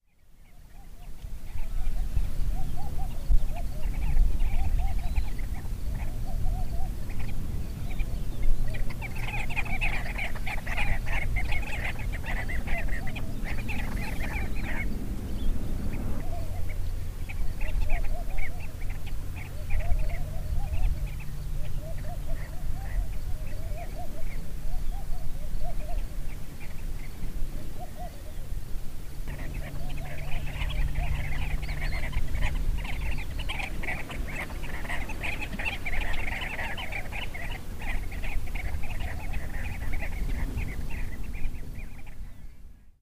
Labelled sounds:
Chestnut-bellied Sandgrouse (Pterocles exustus)
- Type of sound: flight call
- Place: Hilf - water treatment plant, Oman
- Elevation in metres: 10
- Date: 2014-10-05 08:00
- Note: Flocks of up to 25 circling a traditional drinking pool by beach before settling to drink. Some of the same birds as XC199345